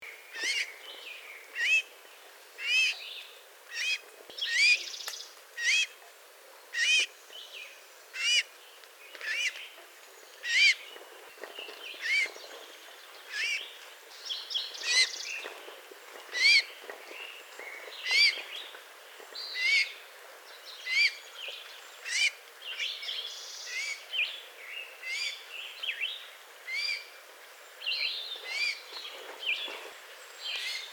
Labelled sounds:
Hepatic Tanager (Piranga hepatica)
- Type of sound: call
- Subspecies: hepatica
- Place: Cave Creek, Cochise Co., Arizona, United States
- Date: 2009-05-20 11:30
- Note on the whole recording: calls given by a female nearly continuously while I was in the area, though she would never allow close approach. I suspect there was a nest nearby